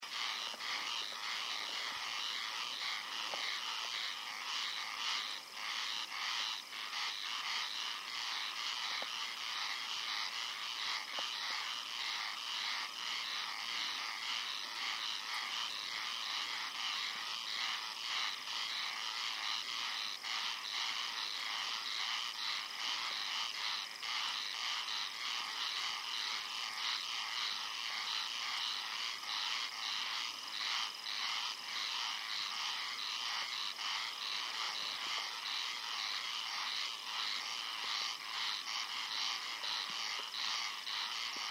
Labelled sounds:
Corn Crake (Crex crex)
- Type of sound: song
- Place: Praulienas pagasts, Madona Municipality, Latvia
- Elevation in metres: 90
- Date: 2020-06-25 00:30